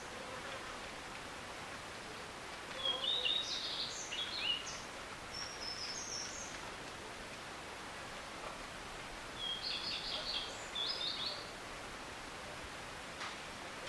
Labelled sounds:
Common Redstart (Phoenicurus phoenicurus)
- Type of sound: song